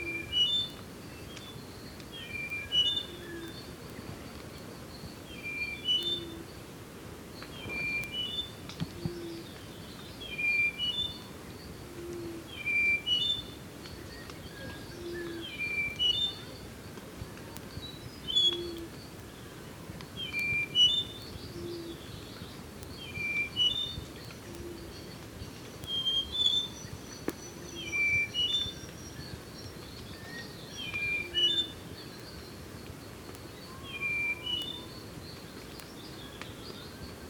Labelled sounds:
Slaty-backed Nightingale-Thrush (Catharus fuscater)
- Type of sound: song